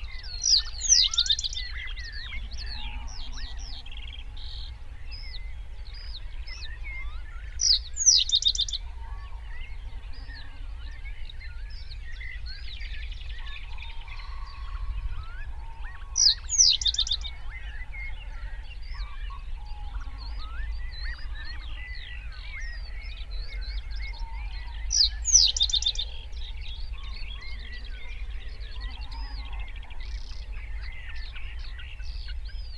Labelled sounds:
Common Reed Bunting (Emberiza schoeniclus)
- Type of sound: song